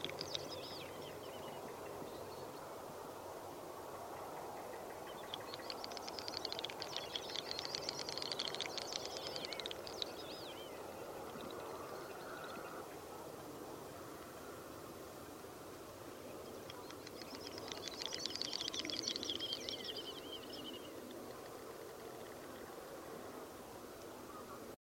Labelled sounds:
Great Snipe (Gallinago media)
- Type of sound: song